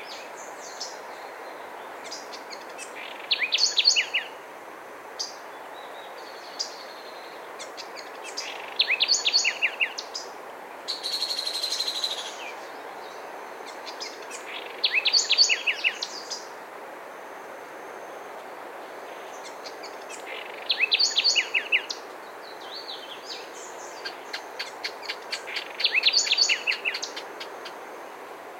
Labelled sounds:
House Wren (Troglodytes aedon)